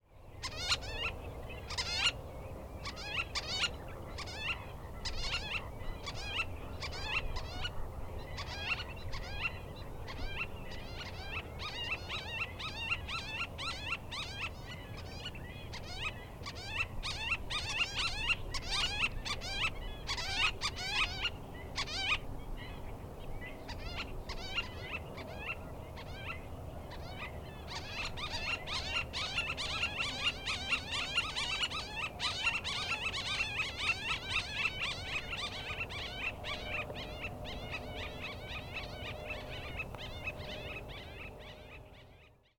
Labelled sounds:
White-tailed Lapwing (Vanellus leucurus)
- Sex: female, male
- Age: adult
- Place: Al Wathba Wetland Reserve, United Arab Emirates
- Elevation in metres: 20
- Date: 2021-04-10 11:00